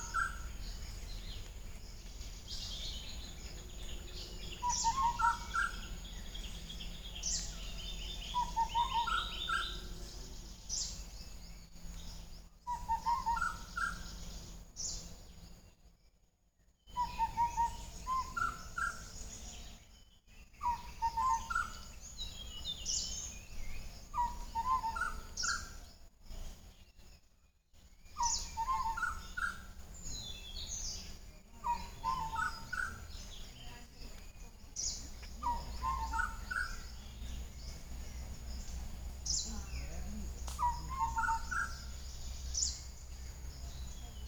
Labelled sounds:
Indian Scimitar Babbler (Pomatorhinus horsfieldii)